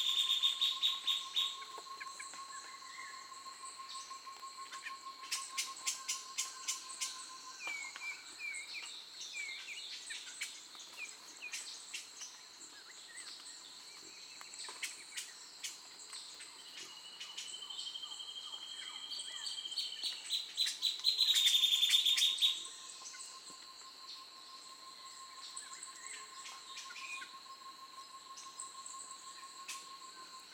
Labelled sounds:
Lesser Woodcreeper (Xiphorhynchus fuscus)